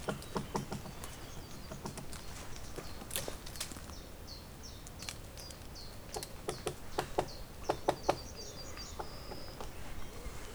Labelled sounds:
Great Spotted Woodpecker (Dendrocopos major)
- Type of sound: tapping
- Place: Kosd, Vác District, Pest County, Hungary
- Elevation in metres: 200
- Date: 2014-06-23 07:00